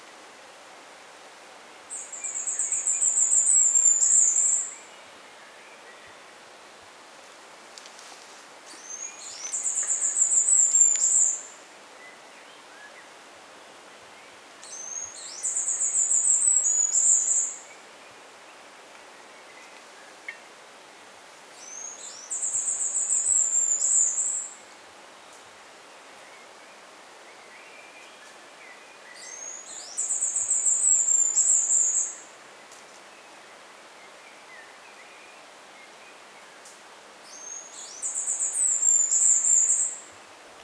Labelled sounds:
Madeira Firecrest (Regulus madeirensis)
- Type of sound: song
- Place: São Vicente (near Sao Vicente), São Vicente, Madeira, Portugal
- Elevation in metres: 650
- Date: 2022-06-23 10:00